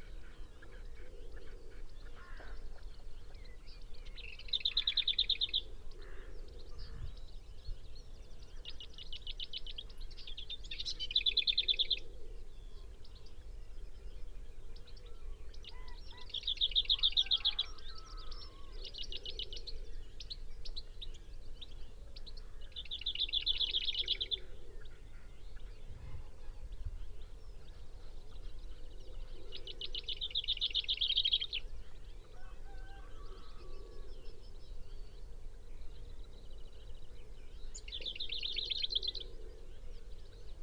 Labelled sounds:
Lesser Whitethroat (Curruca curruca)
- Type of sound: song